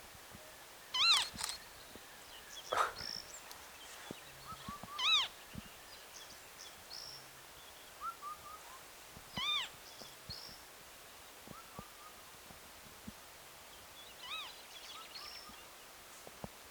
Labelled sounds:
Pied Harrier (Circus melanoleucos)
- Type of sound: flight call
- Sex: male
- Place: Belogorskiy rayon, Amurskaya oblast', Russian Federation
- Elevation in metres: 170
- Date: 2017-05-30 08:00
- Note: Given in high flight during courtship display